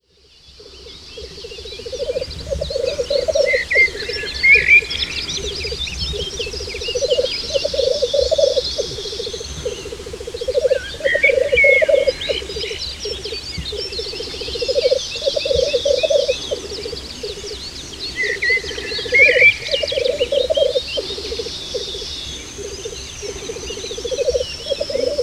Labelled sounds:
Black Grouse (Lyrurus tetrix)
- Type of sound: song
- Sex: male
- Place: Valon del Malera, Lessinia, Verona, Veneto, Italy
- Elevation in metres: 1800
- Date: 2012-05-26 04:30